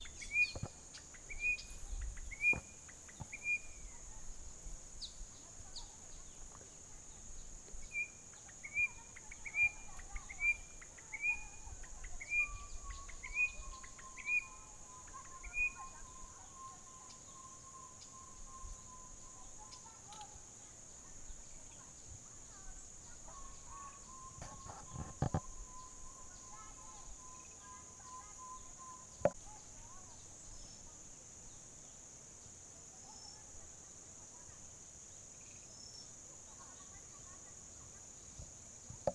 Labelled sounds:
White-browed Robin-Chat (Cossypha heuglini)
- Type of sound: song
- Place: Kingolwira, Morogoro, Tanzania
- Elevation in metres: 500
- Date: 2012-07-15 11:30